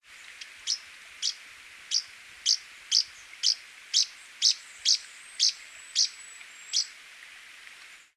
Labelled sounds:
Rufous-breasted Chat-Tyrant (Ochthoeca rufipectoralis)
- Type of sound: call
- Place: Manu road high, Peru
- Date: 2009-07-20 09:00
- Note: ID certainty 100%. (Archiv. tape 541 side A track 147 seq. A)